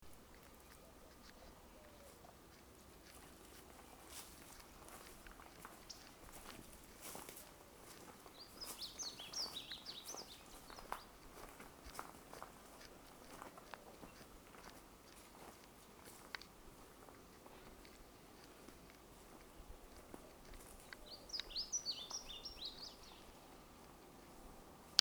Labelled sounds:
Varied Bunting (Passerina versicolor)
- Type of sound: song
- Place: Astillero Municipal Lodechina, El Jicaro, El Progreso, Guatemala
- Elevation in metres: 340
- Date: 2015-03-21 08:30